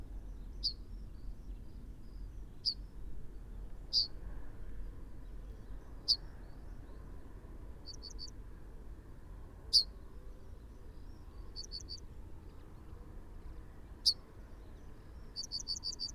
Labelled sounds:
Yellowhammer (Emberiza citrinella)
- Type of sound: call, song
- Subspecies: citrinella
- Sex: male
- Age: adult
- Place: Ryedale District (near Helperthorpe), North Yorkshire, England, United Kingdom
- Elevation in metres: 80
- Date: 2022-03-11 07:09
- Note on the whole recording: Yellowhammer call ... song ... not edited ... background noise